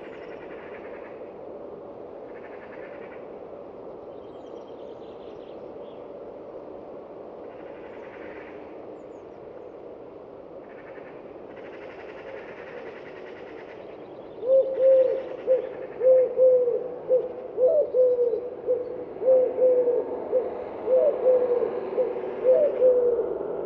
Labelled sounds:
Eurasian Collared Dove (Streptopelia decaocto)
- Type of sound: song